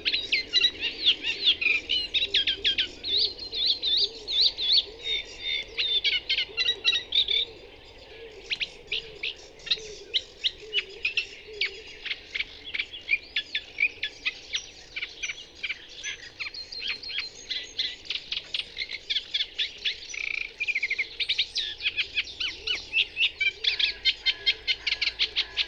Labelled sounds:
Eurasian Reed Warbler (Acrocephalus scirpaceus)
- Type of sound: song